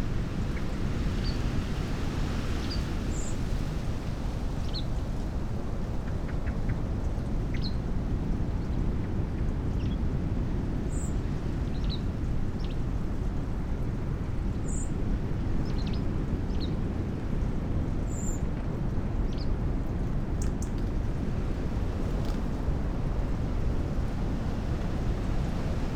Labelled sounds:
Eurasian Tree Sparrow (Passer montanus)